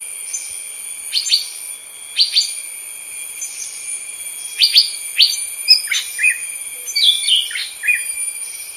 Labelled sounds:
Greater Racket-tailed Drongo (Dicrurus paradiseus)
- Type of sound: call, song
- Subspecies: platurus
- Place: Taman Negara, Pahang, Malaysia
- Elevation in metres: 100
- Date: 2013-09-10 13:30